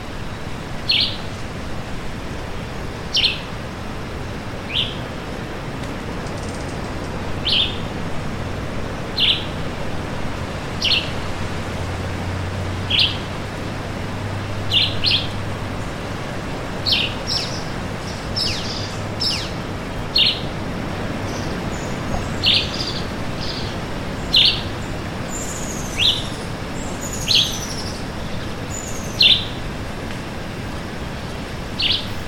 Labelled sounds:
Yellow-green Vireo (Vireo flavoviridis)
- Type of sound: song
- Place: Altos del Maria area, Panama
- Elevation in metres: 550
- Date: 2019-02-20 07:11